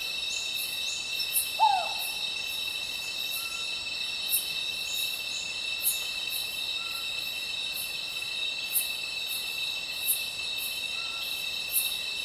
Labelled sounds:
Sunda Scops Owl (Otus lempiji)
- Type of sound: song